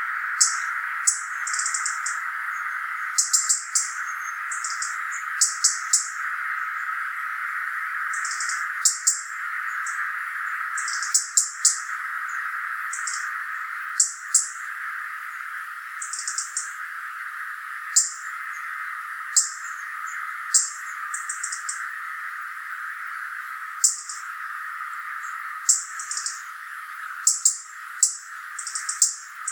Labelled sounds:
European Robin (Erithacus rubecula)
- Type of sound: call